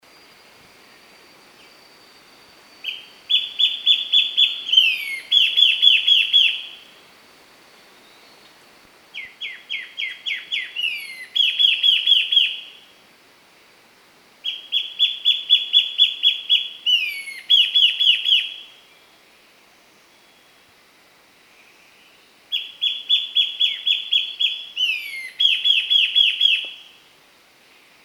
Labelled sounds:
Himalayan Cutia (Cutia nipalensis)
- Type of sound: call
- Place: Bukit Fraser, border of Pahang and Selangor, Malaysia
- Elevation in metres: 1150
- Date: 2008-06-07